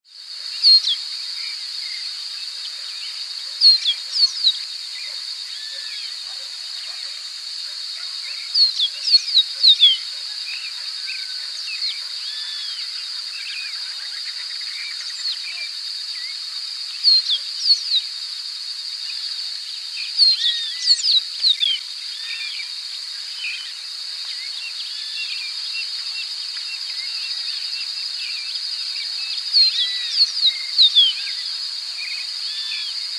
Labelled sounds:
Pearly-bellied Seedeater (Sporophila pileata)
- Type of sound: song
- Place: Candelaria, Misiones, Argentina
- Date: 1995-11-17